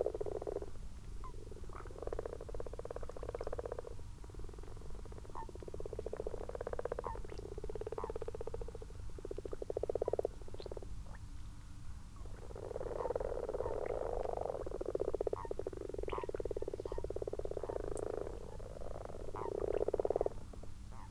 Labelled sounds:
Common Frog (Rana temporaria)
- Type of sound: advertisement call